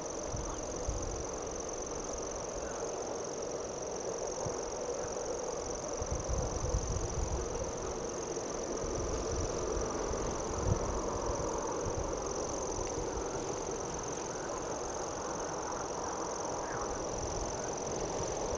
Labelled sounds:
Common Grasshopper Warbler (Locustella naevia)
- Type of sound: song